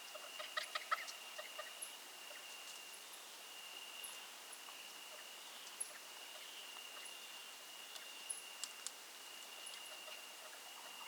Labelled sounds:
Griffon Vulture (Gyps fulvus)
- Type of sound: call